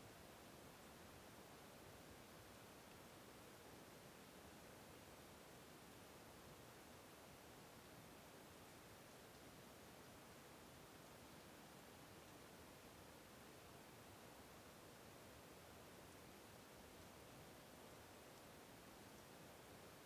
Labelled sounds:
Song Thrush (Turdus philomelos)